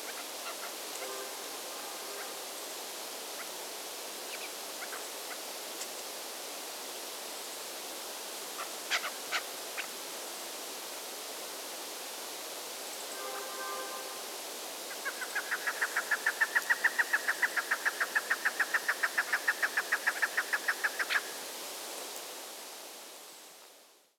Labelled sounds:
Chukar Partridge (Alectoris chukar)